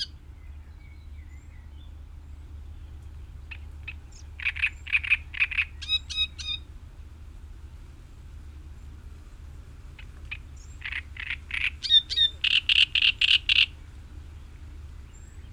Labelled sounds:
Great Reed Warbler (Acrocephalus arundinaceus)
- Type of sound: song